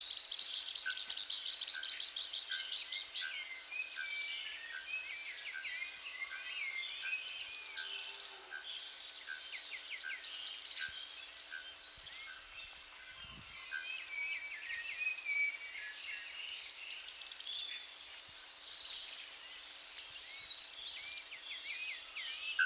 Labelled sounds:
Araucaria Tit-Spinetail (Leptasthenura setaria)
- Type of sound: song
- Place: Estação Ecológica de Bananal, Bananal, São Paulo, Brazil
- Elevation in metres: 1400
- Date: 2012-11-04 06:43